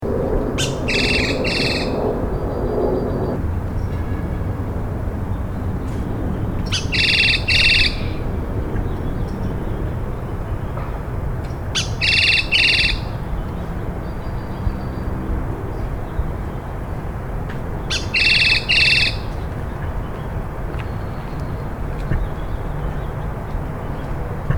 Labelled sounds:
Canyon Towhee (Melozone fusca)
- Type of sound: call
- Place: Mx, Distrito Federal, Lomas de Bezares, Calle Colina, Mexico
- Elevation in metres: 2300
- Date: 2011-08-05
- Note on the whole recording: before first light morning, and after it change of song, making normal song